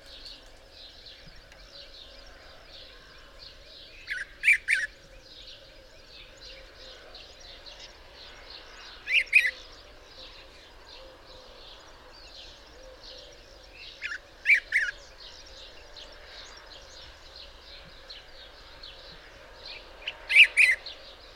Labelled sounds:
White-spectacled Bulbul (Pycnonotus xanthopygos)
- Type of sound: song